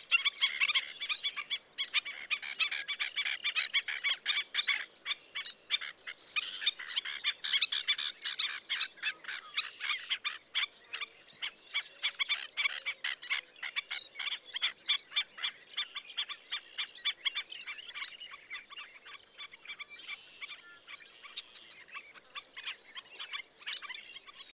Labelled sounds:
Black-necked Stilt (Himantopus mexicanus)